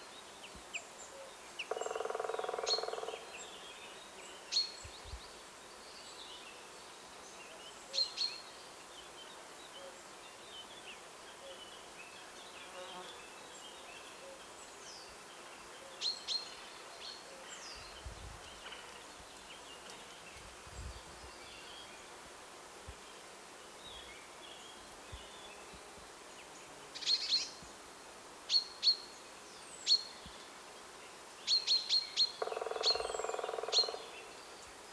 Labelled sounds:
Grey-headed Woodpecker (Picus canus)
- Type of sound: drumming